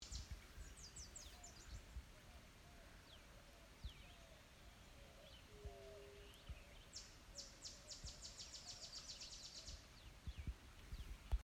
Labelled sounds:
Olive Sparrow (Arremonops rufivirgatus)
- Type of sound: song
- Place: Vanderpool, Bandera County, Texas, United States
- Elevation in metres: 700
- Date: 2019-04-20 09:00
- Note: Staccato song heard around 7 seconds with background constant White Winged Dove. Riparian habitat in hill country central Texas at Lost Maples State Park. Any help with ID would be appreciated